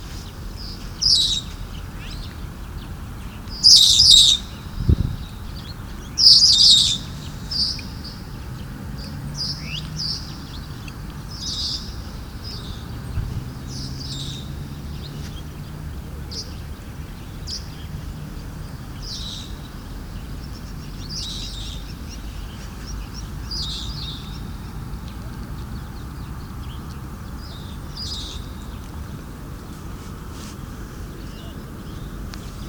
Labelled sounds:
Senegal Parrot (Poicephalus senegalus)
- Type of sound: call